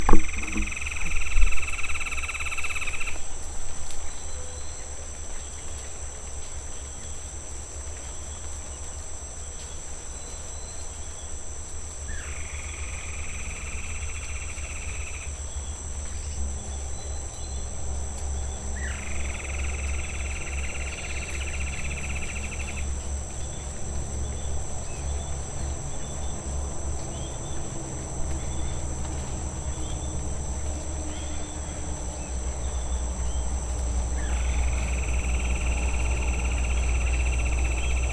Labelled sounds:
Black-crested Antshrike (Sakesphorus canadensis)
- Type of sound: call
- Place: Santuario de fauna y flora los Colorados, San Juán Nepomuceno, Bolívar, Colombia
- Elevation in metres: 260
- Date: 2017-08-05 15:30
- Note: same pair as XC382461